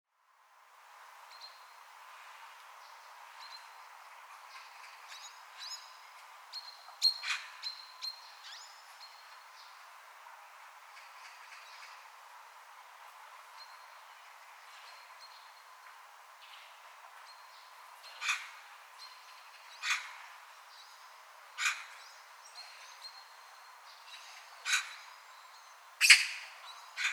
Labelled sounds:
Oriental Magpie (Pica serica)
- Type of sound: call
- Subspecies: serica
- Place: Tianlin Community, Shanghai, China
- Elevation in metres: 10
- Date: 2021-05-30 07:00
- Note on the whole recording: Tascam DR-44WL perhaps had conflicts with Chinese Blackbirds during that period, also see XC711228 and XC711229